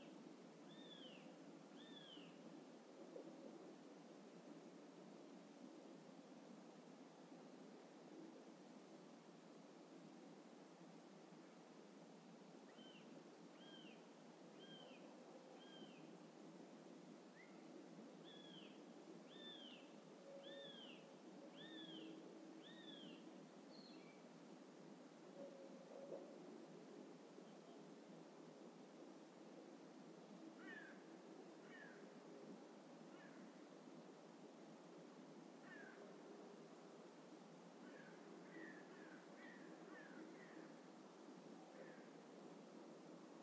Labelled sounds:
Northern Goshawk (Accipiter gentilis)
- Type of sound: call